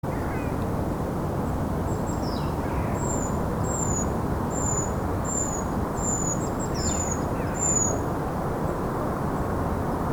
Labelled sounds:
Eurasian Treecreeper (Certhia familiaris)
- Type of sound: call
- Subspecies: familiaris
- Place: Cheboksary, gorod Cheboksary, Республика Чувашская - Чувашия, Russian Federation
- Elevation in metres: 190
- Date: 2015-03-15 09:30